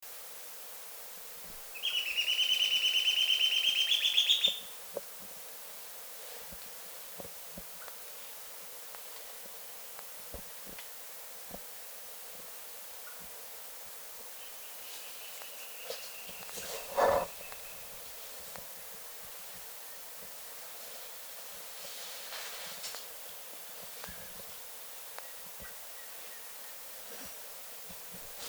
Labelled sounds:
Rufous Gnateater (Conopophaga lineata)
- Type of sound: song
- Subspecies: vulgaris
- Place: Reserva, Paraná, Brazil
- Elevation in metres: 600
- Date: 2016-08-12 07:00